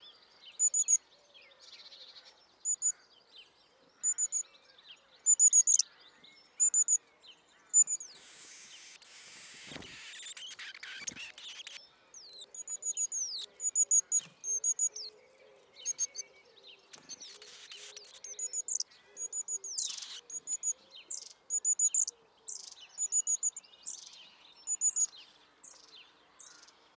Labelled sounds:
Long-tailed Tit (Aegithalos caudatus)
- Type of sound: begging call, bubbling song & begging call of incubating female, female
- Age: adult
- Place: Great Britain (near Hessay), York, England, United Kingdom
- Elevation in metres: 20
- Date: 2020-04-25 10:00
- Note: bubbling song from incubating female being fed by male; female begging call sisisisi. male srrip call off mic. mic 5 cm from nest